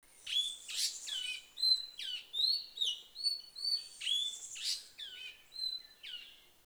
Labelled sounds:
Montserrat Oriole (Icterus oberi)
- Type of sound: song
- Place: South Soufriere Hills, Montserrat, United Kingdom
- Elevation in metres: 550
- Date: 2012-04-25 13:45
- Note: Local breeder